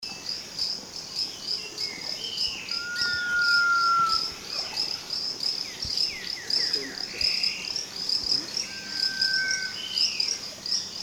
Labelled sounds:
Sunbittern (Eurypyga helias)
- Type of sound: song
- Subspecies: helias
- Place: Oceania, Madre de Dios, Peru
- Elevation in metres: 300
- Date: 2011-11-15 06:05